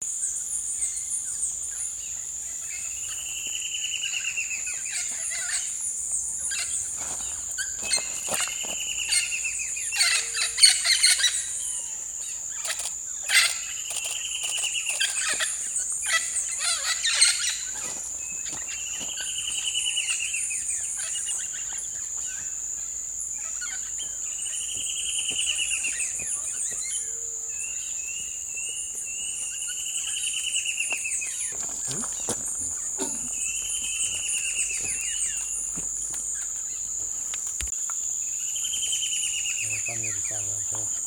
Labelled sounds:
Red-billed Scythebill (Campylorhamphus trochilirostris)
- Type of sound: song
- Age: adult
- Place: Cémaco District, Emberá-Wounaan Comarca, Panama
- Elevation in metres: 20
- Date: 2019-11-28 06:30
- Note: within rainforest, some noises cut out